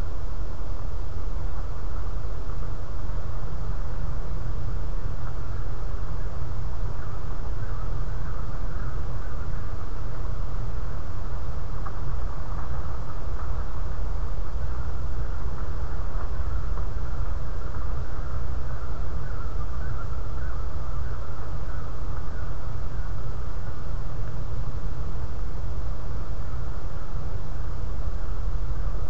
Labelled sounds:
Black Tinamou (Tinamus osgoodi)
- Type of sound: song